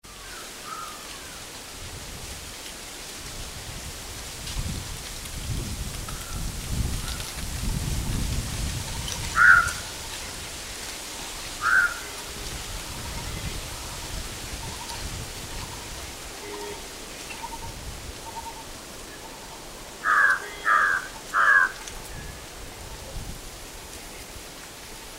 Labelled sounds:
Indian Jungle Crow (Corvus culminatus)
- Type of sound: call
- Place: Tiger Camp Lodge, Pampapuri, Uttarakhand, India
- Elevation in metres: 600
- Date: 2011-03-03
- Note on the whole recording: Several birds just outside the walls of the camp in mixed wood and bamboo stands. some wind noise too